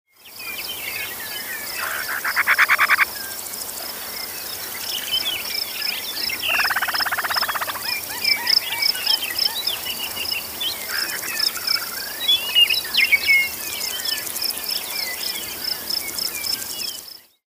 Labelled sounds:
Upland Sandpiper (Bartramia longicauda)
- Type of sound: call, flight call
- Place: Grand River National Grasslands, Dakota Prairie, Hudgins (near Lemmon), Perkins County, South Dakota, United States
- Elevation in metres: 700
- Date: 2015-05-26 13:09